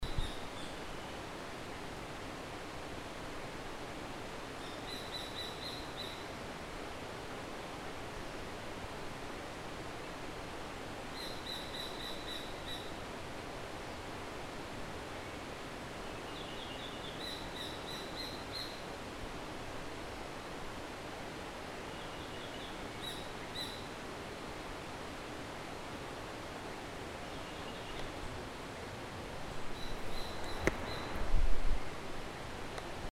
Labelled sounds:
Black-billed Treehunter (Thripadectes melanorhynchus)
- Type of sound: song
- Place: Napo: Entrance to Narupa Reserve, Loreto road, Ecuador
- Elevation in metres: 1000
- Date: 2017-12-08 06:00
- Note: Single bird in very dense understory by a creek